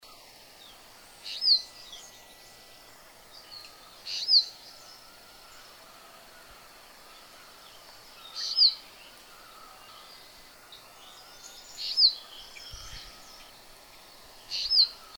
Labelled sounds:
Grey Bush Chat (Saxicola ferreus)
- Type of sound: call
- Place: Chizami, Nagaland, India
- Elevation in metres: 1200
- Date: 2015-05-04 08:00